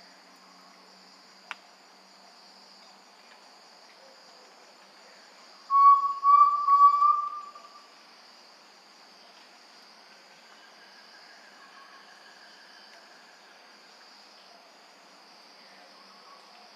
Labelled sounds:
Undulated Tinamou (Crypturellus undulatus)
- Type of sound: song